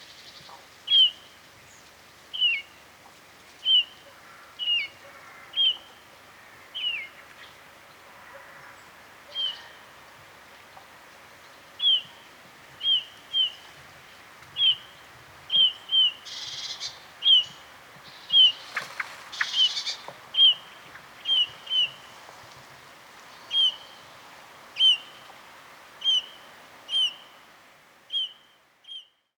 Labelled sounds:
Eurasian Bullfinch (Pyrrhula pyrrhula)
- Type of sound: call
- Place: La Roche-Vanneau, Côte-d'Or, Bourgogne-Franche-Comté, France
- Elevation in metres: 420
- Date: 2021-11-22 11:00